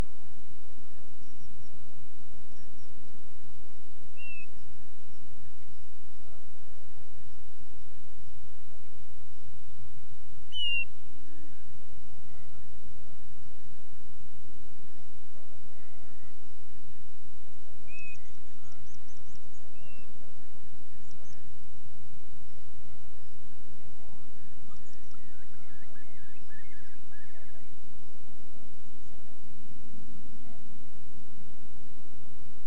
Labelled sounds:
European Golden Plover (Pluvialis apricaria)
- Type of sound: flight call
- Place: Carne, Wexford, County Wexford, Ireland
- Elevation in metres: 0
- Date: 2022-11-29 07:30